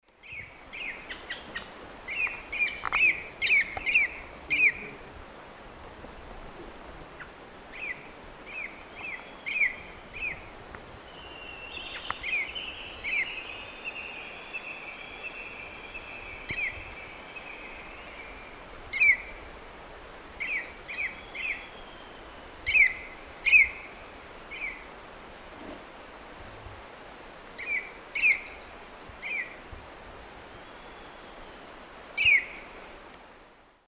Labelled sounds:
Great Thrush (Turdus fuscater)
- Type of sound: calls
- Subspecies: quindio
- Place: Napo: upper Cordillera de los Huacamayos, Ecuador
- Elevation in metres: 2250
- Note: Moore et al. 2013: Bird Sounds of Ecuador DVD Perched and in flight